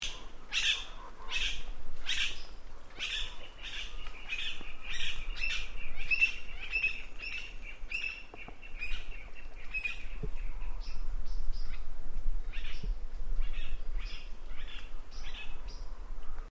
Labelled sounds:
Pale-crested Woodpecker (Celeus lugubris)
- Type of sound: call
- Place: Pantanal Wildlife Center, MT, Brazil
- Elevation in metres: 110
- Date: 2011-09-03 08:43
- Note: Agitated calls. Habitat is tropical deciduous woodland